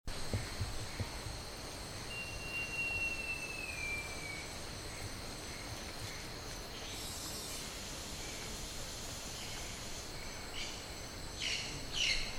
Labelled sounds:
Great Jacamar (Jacamerops aureus)
- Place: PNN Chiribiquete, cunaré- Amú, Colombia
- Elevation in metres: 350
- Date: 2001-01-02